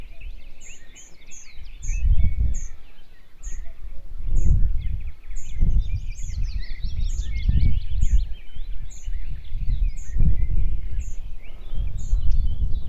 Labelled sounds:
Yellowhammer (Emberiza citrinella)
- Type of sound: begging call
- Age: juvenile
- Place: Uckermark (near Schwedt/Oder), Brandenburg, Germany
- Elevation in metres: 0
- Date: 2017-05-06 07:00
- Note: Unmodified recording. I have seen the adult feeding. I did not aproach the nest